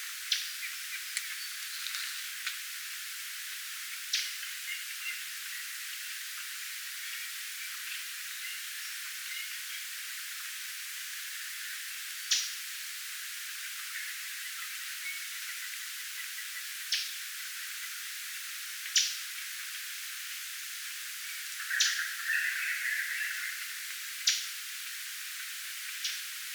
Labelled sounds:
Evergreen Forest Warbler (Bradypterus lopezi)
- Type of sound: call
- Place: Suni camp, Chita Forest, southern Udzungwa Scarp, Tanzania
- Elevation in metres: 1502
- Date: 2019-07-08 16:48